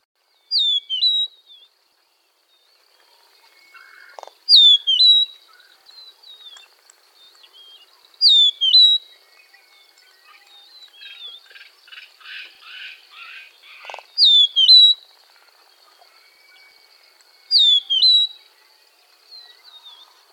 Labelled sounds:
Rufous-naped Lark (Mirafra africana)
- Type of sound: song
- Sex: male
- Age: adult
- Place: JB Marks Local Municipality (near Buffelsvallei), Southern DC, North West, South Africa
- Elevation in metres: 1500
- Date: 2021-01-03 06:30
- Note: Calling from fence perch